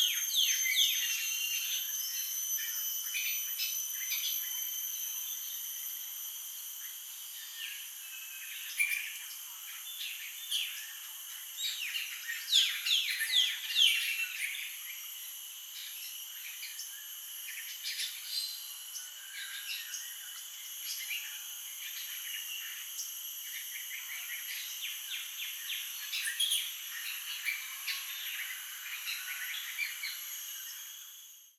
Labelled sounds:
Crow-billed Drongo (Dicrurus annectens)